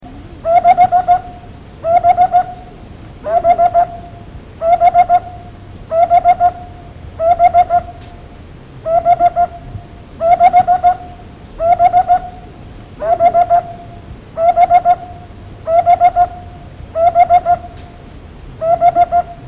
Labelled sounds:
Brown-throated Barbet (Psilopogon corvinus)
- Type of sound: song
- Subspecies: corvina
- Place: Gunung Gede National Park, Java, Indonesia
- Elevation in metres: 1750